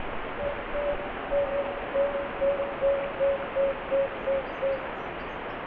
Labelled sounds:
Blue-spotted Wood Dove (Turtur afer)
- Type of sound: song
- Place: Pemba North, Ngezi Forest edge, Tanzania
- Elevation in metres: 35
- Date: 2021-01-17 11:04